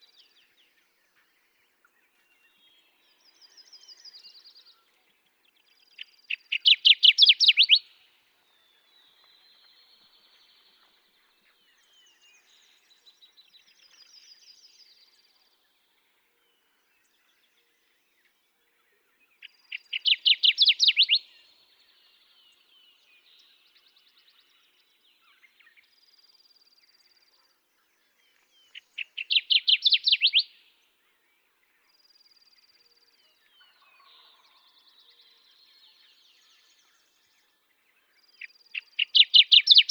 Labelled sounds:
Kirtland's Warbler (Setophaga kirtlandii)
- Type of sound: song